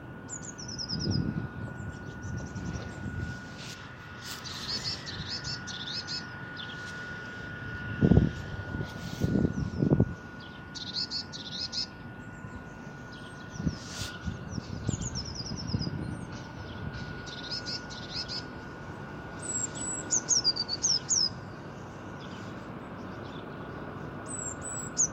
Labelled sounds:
Eurasian Blue Tit (Cyanistes caeruleus)